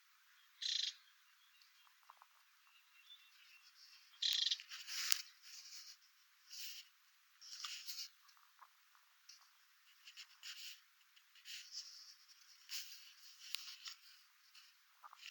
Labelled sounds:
Moltoni's Warbler (Curruca subalpina)
- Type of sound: call
- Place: Gruissan, Aude, Occitanie, France
- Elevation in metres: 20
- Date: 2019-04-24 13:40